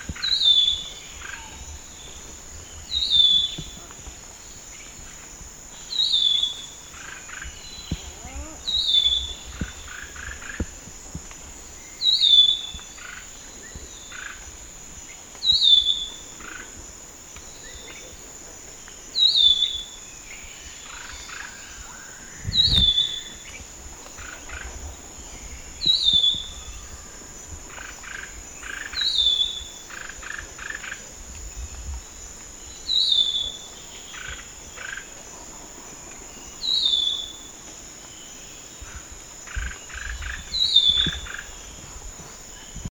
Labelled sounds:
Bornean Black-capped Babbler (Pellorneum capistratoides)
- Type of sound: song